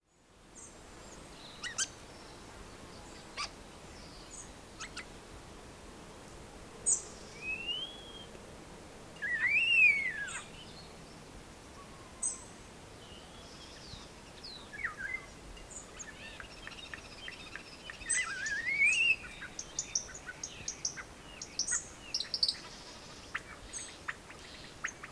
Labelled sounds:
Spotless Starling (Sturnus unicolor)
- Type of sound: song
- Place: Lac Ichkeul, Mateur, Bizerte, Tunisia
- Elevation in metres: 0
- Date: 2015-11-12 13:10